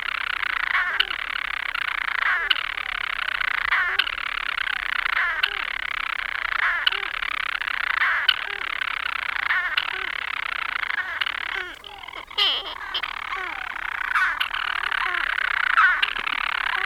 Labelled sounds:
European Storm Petrel (Hydrobates pelagicus)